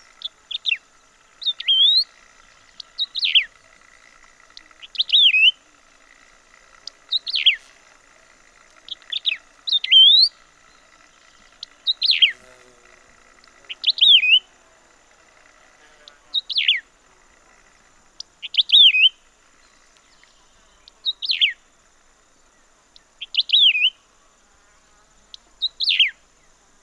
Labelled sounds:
Wedge-tailed Grass Finch (Emberizoides herbicola)
- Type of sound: song